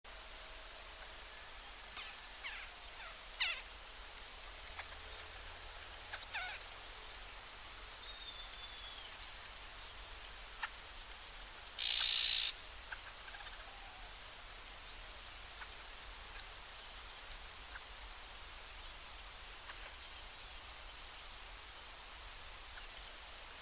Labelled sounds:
Montagu's Harrier (Circus pygargus)
- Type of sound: call
- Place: bollullos par del condado, huelva, andalucía, Spain
- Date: 2016-06-25
- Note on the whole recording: Llamada poco audible, no es que el ave esté lejos. Grabado por audiotrampeo en una zona de olivar de secano cercano a un pastizal